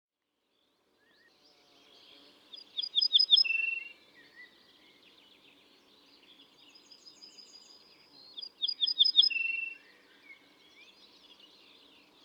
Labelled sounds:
Ortolan Bunting (Emberiza hortulana)
- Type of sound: song
- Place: Biebrza National Park, Poland
- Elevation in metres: 110
- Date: 2016-05-12 09:40